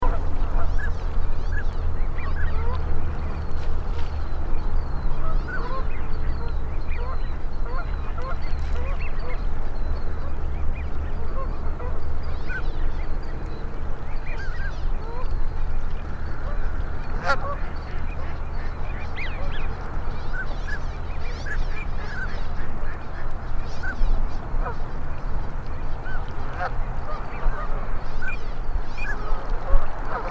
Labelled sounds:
Northern Pintail (Anas acuta)
- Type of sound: call
- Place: Panama Flats, Victoria, Vancouver Island, BC, Canada
- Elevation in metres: 30
- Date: 2013-02-17 18:21